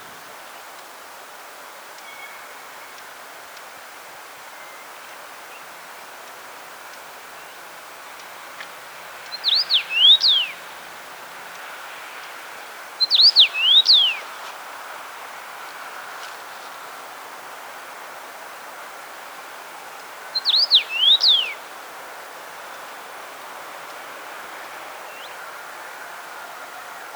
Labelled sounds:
Common Rosefinch (Carpodacus erythrinus)